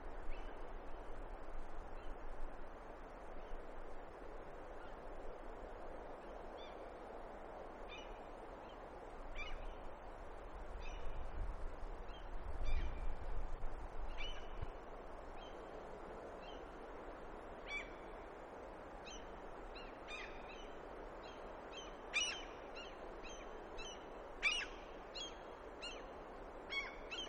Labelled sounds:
Short-billed Gull (Larus brachyrhynchus)
- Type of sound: call
- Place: Walker Lake North, Alaska, United States
- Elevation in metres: 214
- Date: 2014-07-03